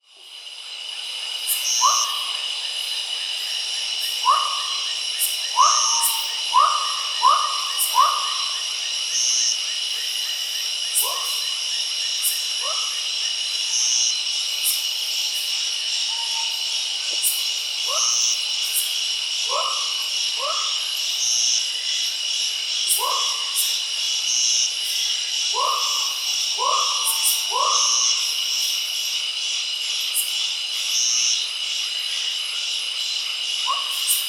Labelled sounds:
Hylarana glandulosa
- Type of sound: advertisement call
- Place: Mersing (near Kahang), Johor, Malaysia
- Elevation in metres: 260
- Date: 2022-07-31 06:00